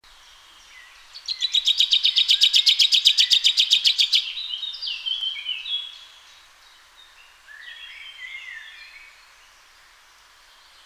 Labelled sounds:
Common Chaffinch (Fringilla coelebs)
- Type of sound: aberrant, song
- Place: Leoncin, Poland
- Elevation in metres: 80
- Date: 2014-05-12 16:00